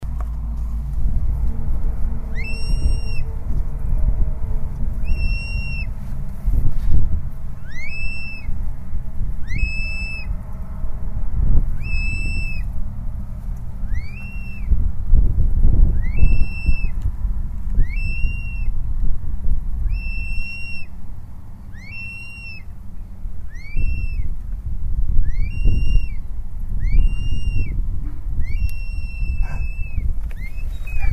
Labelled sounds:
Black-chested Snake Eagle (Circaetus pectoralis)
- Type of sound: call
- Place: Awash National Park, Ethiopia
- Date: 2009-10-15
- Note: juvenile